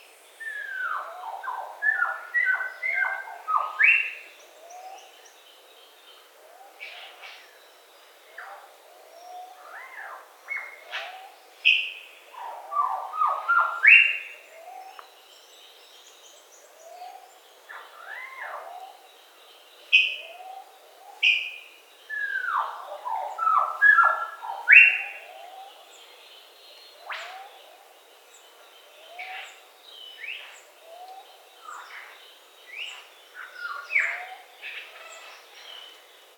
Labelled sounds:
Albert's Lyrebird (Menura alberti)
- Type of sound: song